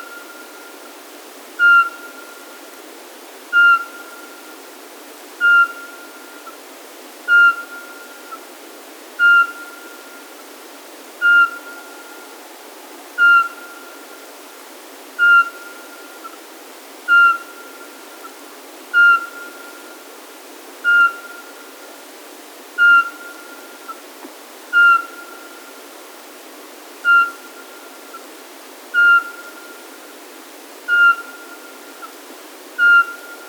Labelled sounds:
Eurasian Pygmy Owl (Glaucidium passerinum)
- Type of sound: song